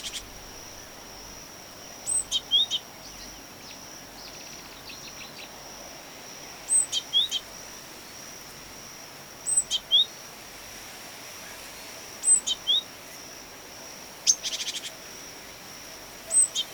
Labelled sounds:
Great Tit (Parus major)
- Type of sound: song